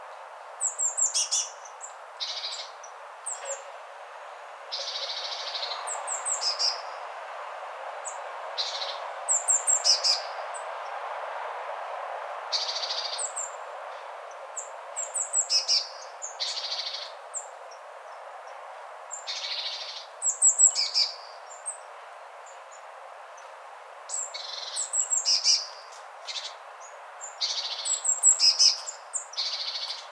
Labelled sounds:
Eurasian Blue Tit (Cyanistes caeruleus)
- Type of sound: call